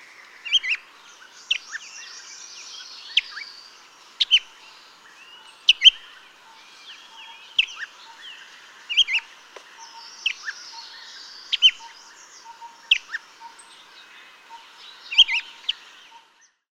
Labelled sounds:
Striated Bulbul (Alcurus striatus)
- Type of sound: song